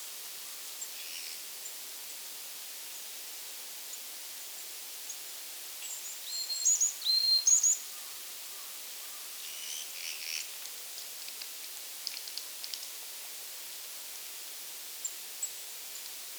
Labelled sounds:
Varied Tit (Sittiparus varius)